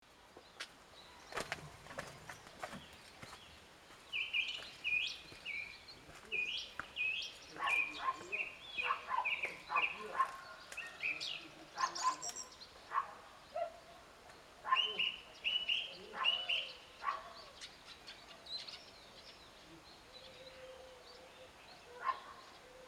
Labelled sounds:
Song Thrush (Turdus philomelos)
- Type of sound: song
- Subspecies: philomelos
- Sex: male
- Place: Toky, Pidvolochys'kyi district, Ternopil's'ka oblast, Ukraine
- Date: 2019-03-25 19:03